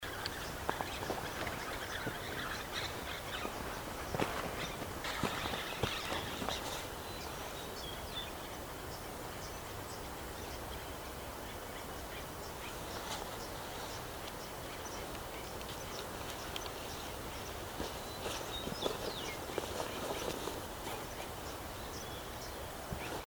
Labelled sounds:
Flame-winged Parakeet (Pyrrhura calliptera)
- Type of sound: song
- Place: Parque Nacional Natural Chingaza, Cundinamarca, Colombia
- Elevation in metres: 3200
- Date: 2011-12-30 08:00